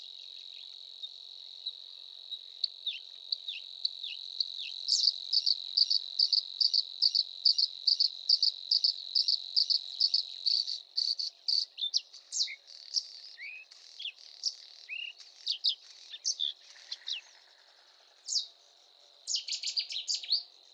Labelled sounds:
Bluethroat (Luscinia svecica)
- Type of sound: song
- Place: Saint-Vigor-d'Ymonville, Seine-Maritime, Normandie, France
- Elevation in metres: 0
- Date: 2022-04-29 05:18